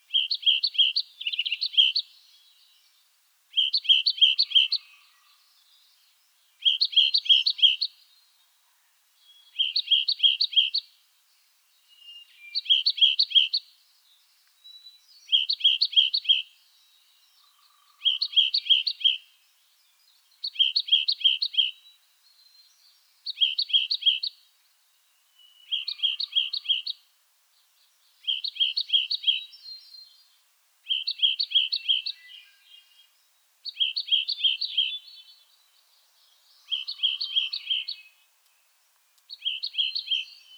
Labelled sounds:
Olive Warbler (Peucedramus taeniatus)
- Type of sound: dawn song